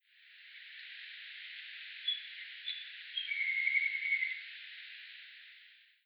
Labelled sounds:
Little Grebe (Tachybaptus ruficollis)
- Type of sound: flight call, nocturnal flight call
- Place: tuin Guus, Laplacestraat Amsterdam, Netherlands
- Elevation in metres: 0
- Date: 2021-03-28 00:18
- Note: high pass, low pass, normalized